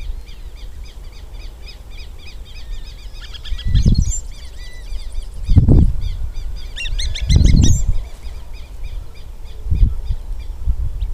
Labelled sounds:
Long-winged Harrier (Circus buffoni)